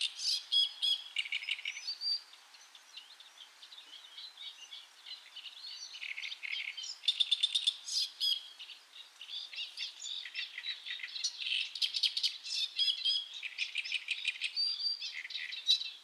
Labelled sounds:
Great Reed Warbler (Acrocephalus arundinaceus)
- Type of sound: song